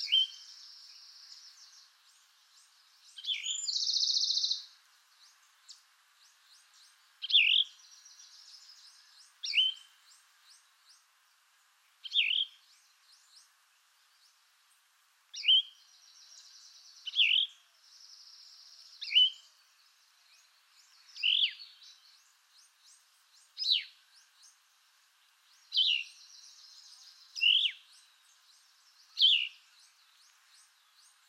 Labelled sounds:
Plumbeous Vireo (Vireo plumbeus)
- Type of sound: song